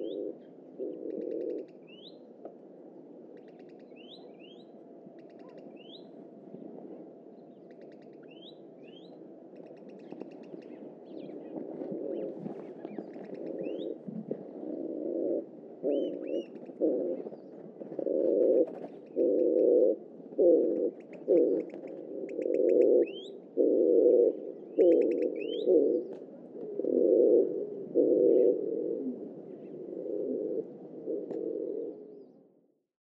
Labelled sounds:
Dusky Turtle Dove (Streptopelia lugens)
- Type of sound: song